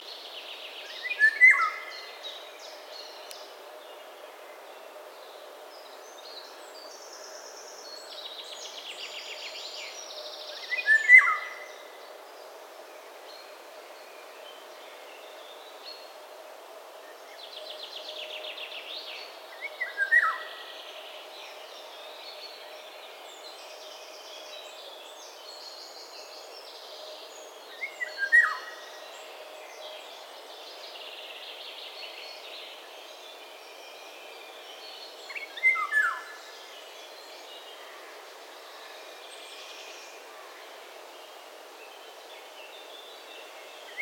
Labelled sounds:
Eurasian Golden Oriole (Oriolus oriolus)
- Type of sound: song
- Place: Chablais de Cudrefin, VD, Switzerland
- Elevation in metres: 420
- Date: 2018-04-26 10:30